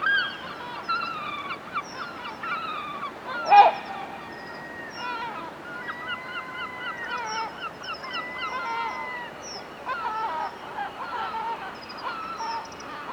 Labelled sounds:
European Herring Gull (Larus argentatus)
- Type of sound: nocturnal flight call